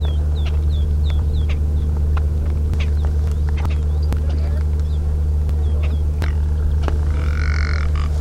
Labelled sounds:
Rock Ptarmigan (Lagopus muta)
- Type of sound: begging call
- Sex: female, male
- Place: Karwendelgrube, Oberbayern, Bayern, Germany
- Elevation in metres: 2300
- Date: 2017-07-30 10:00